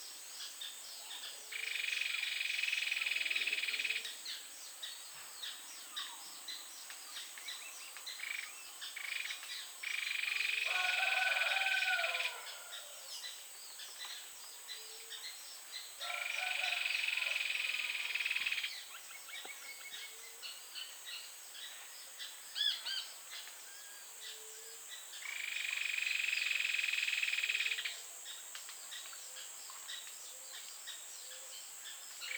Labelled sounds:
Guianan Streaked Antwren (Myrmotherula surinamensis)
- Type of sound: song